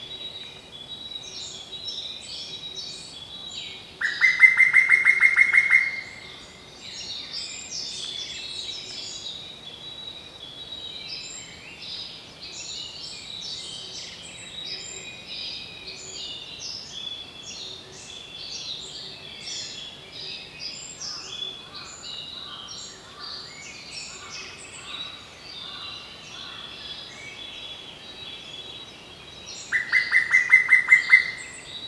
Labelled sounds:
Oriental Cuckoo (Cuculus optatus)
- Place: Suburbs of Sapporo, Hokkaido, Japan
- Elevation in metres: 60
- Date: 2023-05-30 04:10